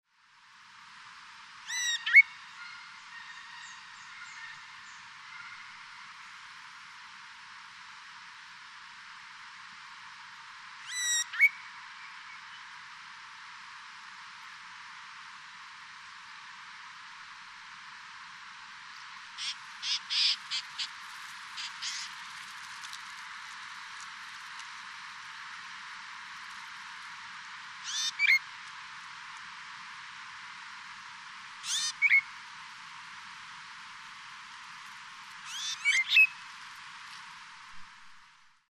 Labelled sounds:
Polynesian Starling (Aplonis tabuensis)
- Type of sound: song
- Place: Vunisea - Namara Road, Kadavu, Fiji
- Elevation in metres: 100
- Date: 2012-06-28 16:37
- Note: Song of birds perched in rain in top strata in secondary forest. Recording equipment: Telinga Pro 7 Stereo Dat Mic, Sound Devices 702